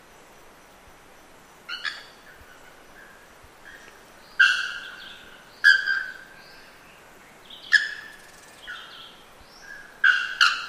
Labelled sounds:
Bare-throated Bellbird (Procnias nudicollis)
- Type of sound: song
- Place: Green Trail, Reserva Ecológica de Guapiaçu, RJ, Brazil
- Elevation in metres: 170
- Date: 2015-03-10 10:00
- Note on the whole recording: immature males